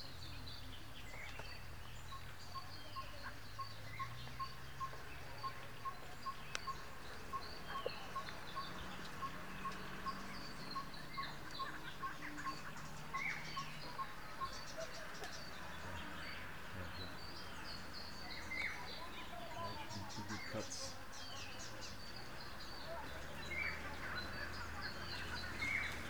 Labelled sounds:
Grey-striped Spurfowl (Pternistis griseostriatus)
- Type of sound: song